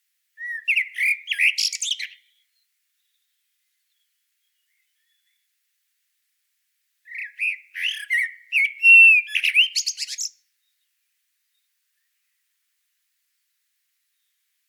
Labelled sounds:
Common Blackbird (Turdus merula)
- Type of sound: song